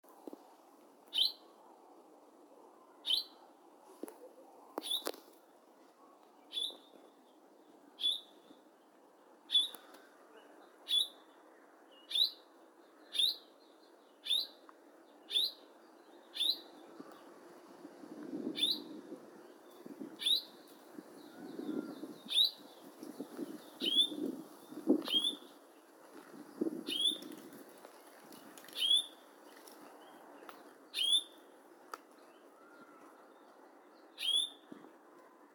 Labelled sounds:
Sombre Greenbul (Andropadus importunus)
- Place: Kirstenbosch National Botanical Garden, City of Cape Town (near Cape Town), City of Cape Town Metropolitan Municipality, Western Cape, South Africa
- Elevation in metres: 130
- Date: 2023-12-19 15:30